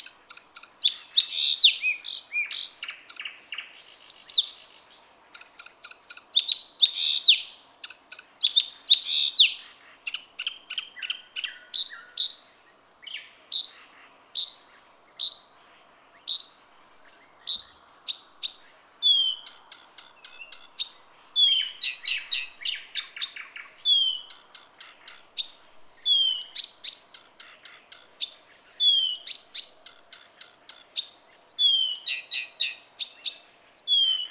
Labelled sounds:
Blyth's Reed Warbler (Acrocephalus dumetorum)